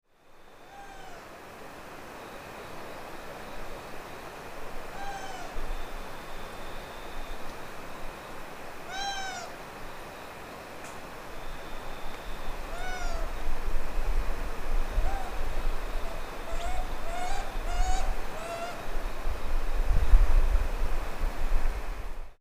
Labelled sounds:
Japanese Scops Owl (Otus semitorques)
- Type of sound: call
- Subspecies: pryeri
- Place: Kunigami, Okinawa, Japan
- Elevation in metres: 220
- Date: 2019-03-28 20:00
- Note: mating behavior?